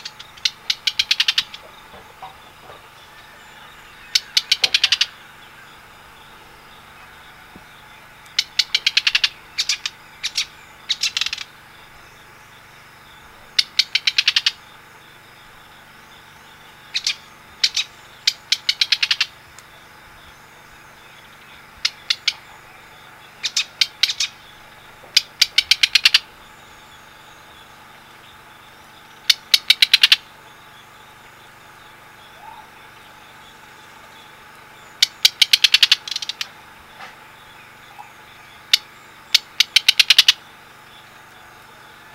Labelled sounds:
Malagasy Brush Warbler (Nesillas typica)
- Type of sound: call